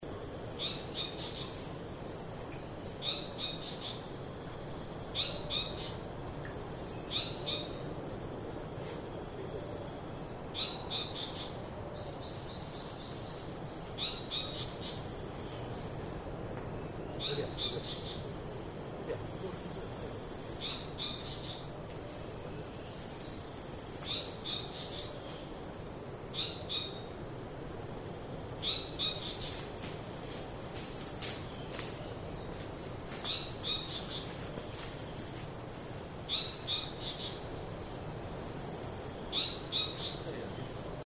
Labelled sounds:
Japanese Paradise Flycatcher (Terpsiphone atrocaudata)
- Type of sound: call
- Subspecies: periophthalmica
- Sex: male
- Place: Lanyu Township, Taitung County, Taiwan Province, Taiwan
- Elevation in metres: 50
- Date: 2015-04-10 16:57
- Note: Typical call